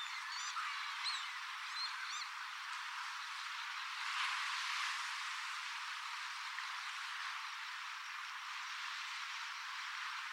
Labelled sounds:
Swinhoe's Storm Petrel (Hydrobates monorhis)